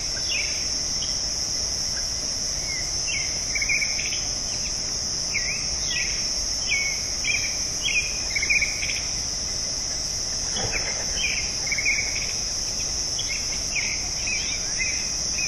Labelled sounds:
Creamy-bellied Thrush (Turdus amaurochalinus)
- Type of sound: song